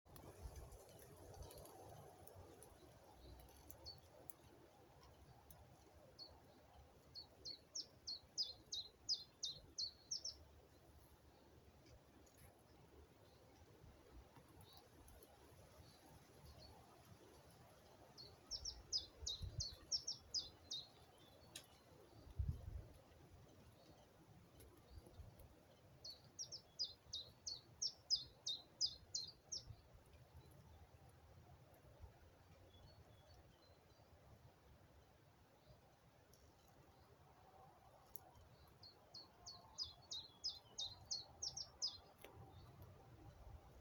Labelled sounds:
Common Chiffchaff (Phylloscopus collybita)
- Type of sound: song
- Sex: male
- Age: adult
- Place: Arrondissement de Chartres (near Saint-Prest), Eure-et-Loir, Centre-Val de Loire, France
- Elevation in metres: 150
- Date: 2021-04-06 13:09